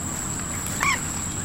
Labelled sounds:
Common Moorhen (Gallinula chloropus)
- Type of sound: call
- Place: Penampang Rice Paddies, Penampang, Sabah, Malaysia
- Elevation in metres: 10
- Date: 2013-08-13 16:00
- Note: Spooked from a paddi berm